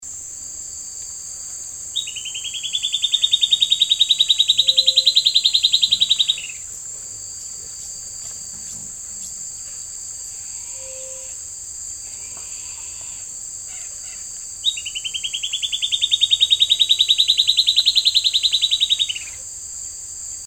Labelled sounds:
Silvered Antbird (Sclateria naevia)
- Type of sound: song
- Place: Caño Lagunilla - Morelia, Caquetá, Colombia
- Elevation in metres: 260
- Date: 2021-04-25 13:00
- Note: Individuo en borde de caño de aguas claras, vocalización frecuente ., se mueve en medio de la vegetación baja buscando invertebrados